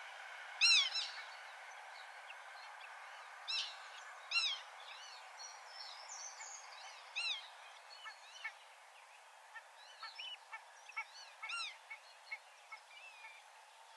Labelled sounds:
Black-tailed Godwit (Limosa limosa)